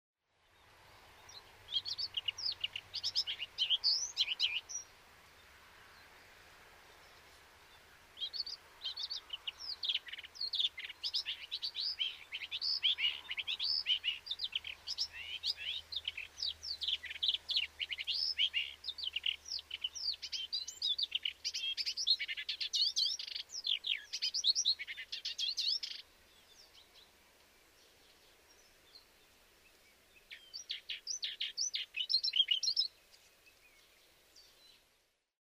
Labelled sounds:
Blyth's Reed Warbler (Acrocephalus dumetorum)
- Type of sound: song
- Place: Almaty area, Kazakhstan
- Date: 2023-05-18 10:00